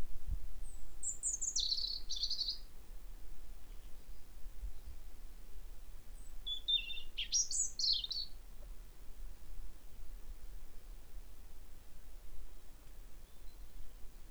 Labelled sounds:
European Robin (Erithacus rubecula)
- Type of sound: song